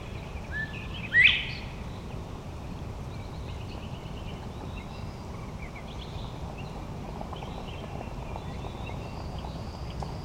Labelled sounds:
Northern Bobwhite (Colinus virginianus)
- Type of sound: song